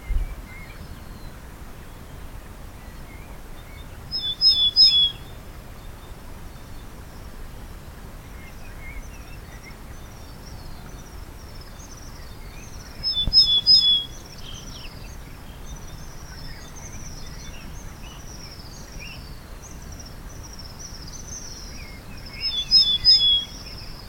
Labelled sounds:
Cretzschmar's Bunting (Emberiza caesia)
- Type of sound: song